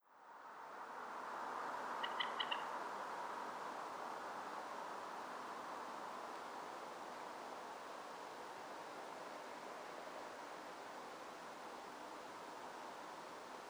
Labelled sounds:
Common Moorhen (Gallinula chloropus)
- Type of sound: nocturnal flight call
- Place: Tartu, Tartu City, Tartu maakond, Estonia
- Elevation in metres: 70
- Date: 2022-04-26 22:30